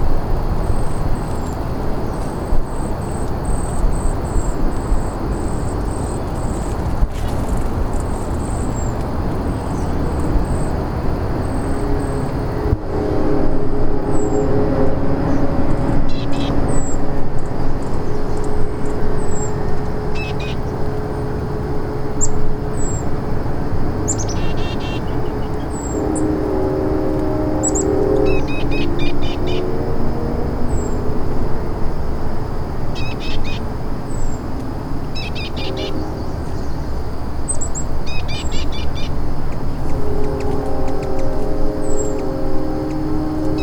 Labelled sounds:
Black-capped Chickadee (Poecile atricapillus)